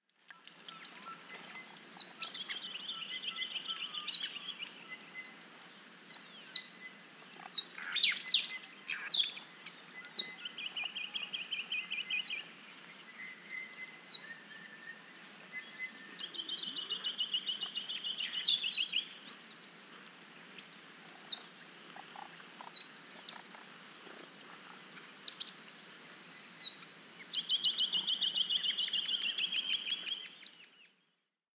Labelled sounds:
Chestnut-rumped Thornbill (Acanthiza uropygialis)
- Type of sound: call, song
- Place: Gluepot, South Australia, Australia
- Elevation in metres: 70
- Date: 2016-08-31 16:00